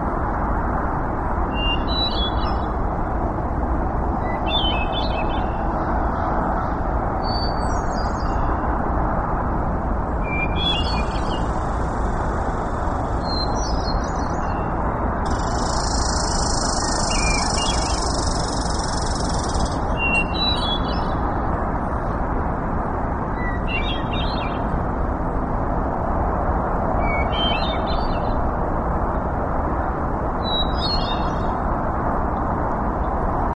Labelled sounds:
Hermit Thrush (Catharus guttatus)
- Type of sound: song